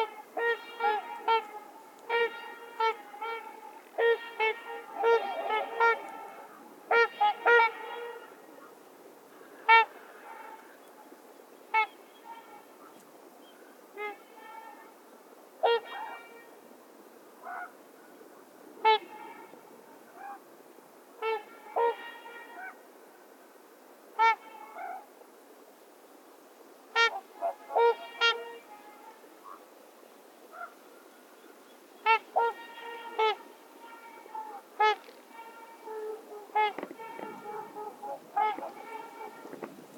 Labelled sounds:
Trumpeter Swan (Cygnus buccinator)